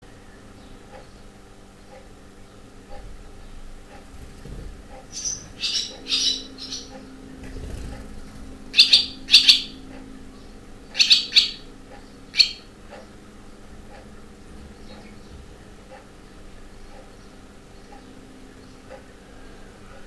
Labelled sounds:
Barn Swallow (Hirundo rustica)
- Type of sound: call, flight call, song
- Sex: female, male
- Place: chiclana, cádiz, andalucía, Spain
- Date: 2017-03-20